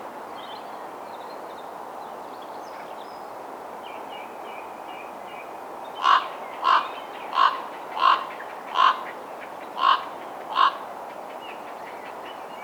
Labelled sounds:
Northern Raven (Corvus corax)
- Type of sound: call